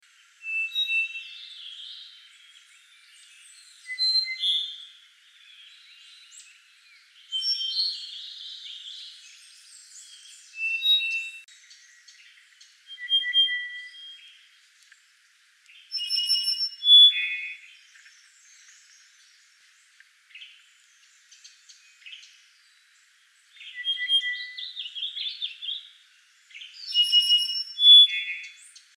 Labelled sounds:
Black-faced Solitaire (Myadestes melanops)
- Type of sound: song
- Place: Cerro Punta, Chiriqui province, Panama
- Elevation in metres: 2000
- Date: 2005-03-20